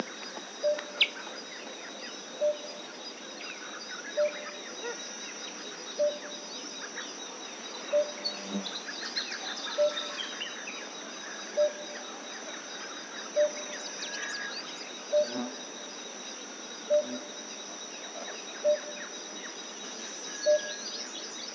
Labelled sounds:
Yellow-billed Barbet (Trachyphonus purpuratus)
- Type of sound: song
- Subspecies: elgonensis
- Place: Ngogo Research Camp, Kibale National Park, Kabarole, Western Region, Uganda
- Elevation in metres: 1400
- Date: 2013-03-06 07:15